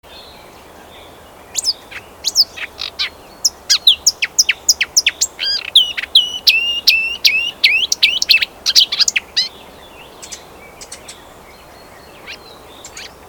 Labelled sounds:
Marsh Warbler (Acrocephalus palustris)
- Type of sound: song
- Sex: male
- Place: Cheboksary, gorod Cheboksary, Республика Чувашская - Чувашия, Russian Federation
- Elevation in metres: 190
- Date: 2014-06-08 09:30